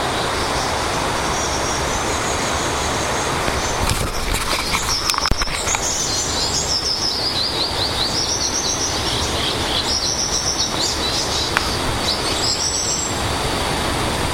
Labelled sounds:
White-bellied Erpornis (Erpornis zantholeuca)
- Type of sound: call
- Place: Silau Silau trail, Mount Kinabalu, Sabah, Borneo, Malaysia
- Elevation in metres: 1600
- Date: 2012-11-14 10:00